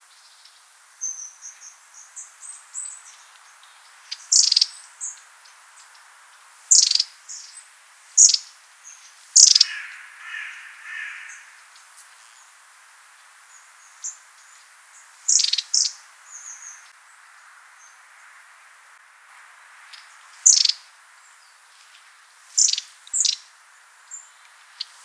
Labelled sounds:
Long-tailed Tit (Aegithalos caudatus)
- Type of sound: call, flight call
- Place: Oberes Moos, near gravel pit Thaining, Landsberg/Lech, Upper Bavaria, Bavaria, Germany
- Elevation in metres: 700
- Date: 2022-10-30 09:48